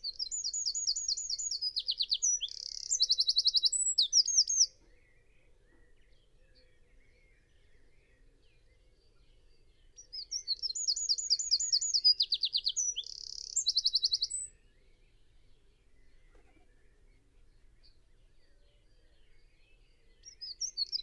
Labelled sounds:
Eurasian Wren (Troglodytes troglodytes)
- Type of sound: song